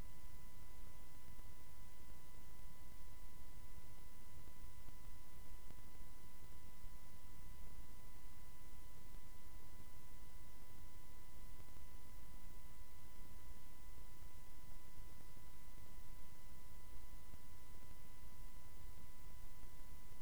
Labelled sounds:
Chorthippus binotatus
- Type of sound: calling song